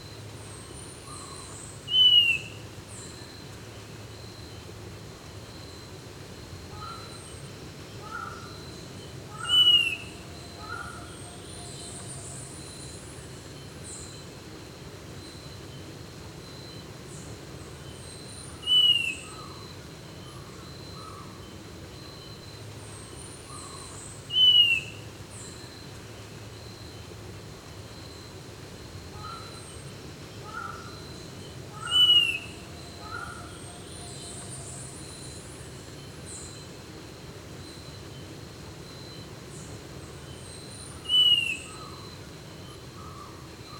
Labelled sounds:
Scallop-breasted Antpitta (Grallaricula loricata)
- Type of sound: song
- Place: Pico Guacamayo trail, Parque Nacional Henri Pittier, Venezuela
- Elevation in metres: 1300
- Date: 2004-07-14 00:43
- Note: recording made after playback